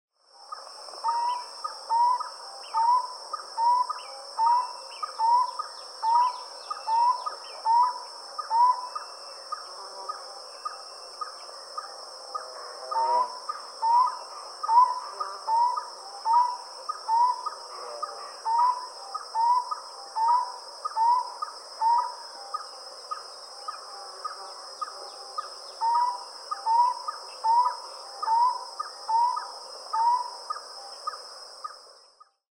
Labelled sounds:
Black-collared Barbet (Lybius torquatus)
- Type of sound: song
- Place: Kawambwa area, Luapula province, Zambia
- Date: 2016-09-17 07:00